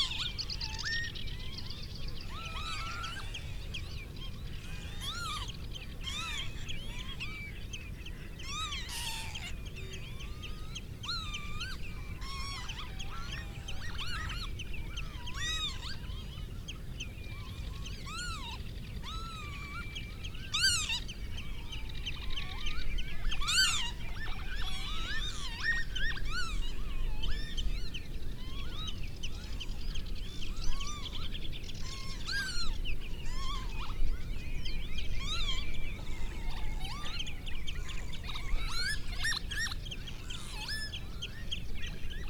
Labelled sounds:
Northern Lapwing (Vanellus vanellus)